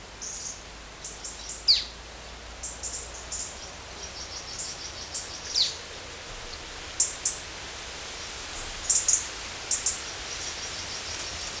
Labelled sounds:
European Robin (Erithacus rubecula)
- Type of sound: call
- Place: Santiago (near Tavira), Tavira, Faro, Portugal
- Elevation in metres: 10
- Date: 2018-10-12 15:51